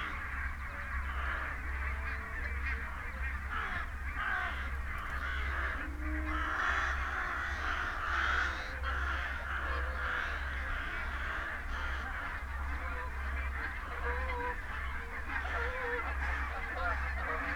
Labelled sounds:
Rook (Corvus frugilegus)